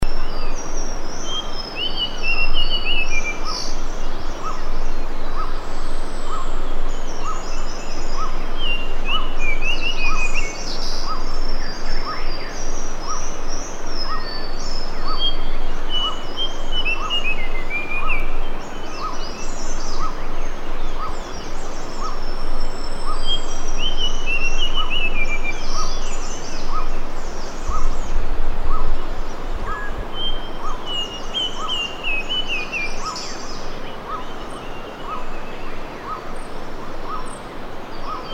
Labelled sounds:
Pale Blue Flycatcher (Cyornis unicolor)
- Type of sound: song
- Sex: male
- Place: Eaglenest Wildlife Sanctuary, Arunachal Pradesh, India
- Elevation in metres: 1300
- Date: 2011-04-19 10:00